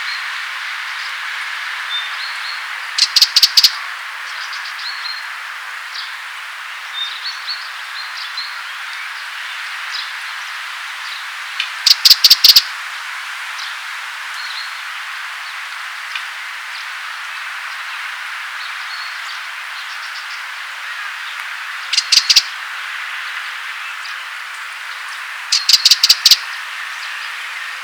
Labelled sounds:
Sardinian Warbler (Curruca melanocephala)